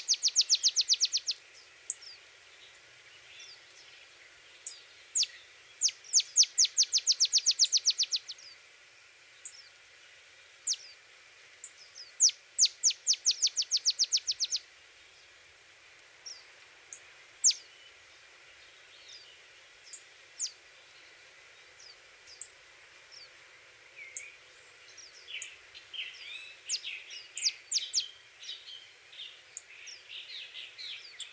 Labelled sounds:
Olive Sparrow (Arremonops rufivirgatus)